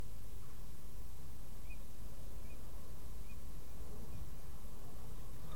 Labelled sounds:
Eurasian Teal (Anas crecca)
- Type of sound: flight call, nocturnal flight call
- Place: Great Britain (near Hunmanby), North Yorkshire, England, United Kingdom
- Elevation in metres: 60
- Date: 2020-04-01 20:40